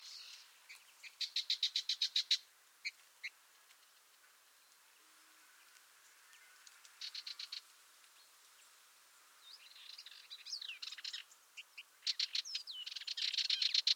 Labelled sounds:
Sardinian Warbler (Curruca melanocephala)
- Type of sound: alarm call, call, song
- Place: Verona, Verona, Veneto, Italy
- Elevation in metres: 320
- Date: 2015-02-28 10:00